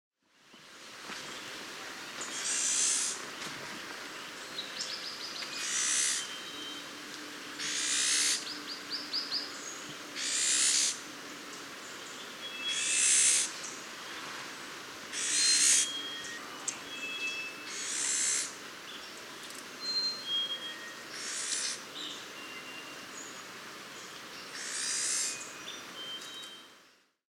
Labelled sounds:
Flame-throated Warbler (Oreothlypis gutturalis)
- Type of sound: call
- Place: Sendero los Quetzales (Cerro Punta side), Panama
- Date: 2015-03-02 12:00